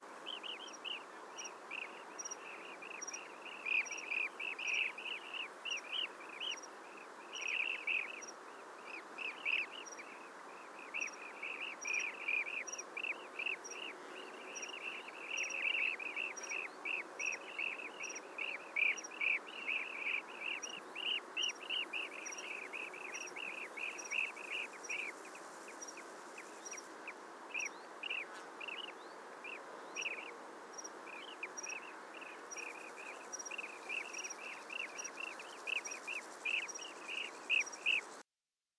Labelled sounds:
Blue-cheeked Bee-eater (Merops persicus)
- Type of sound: flight call
- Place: Siyazan, Azerbaijan
- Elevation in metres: -30
- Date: 2017-10-06 12:00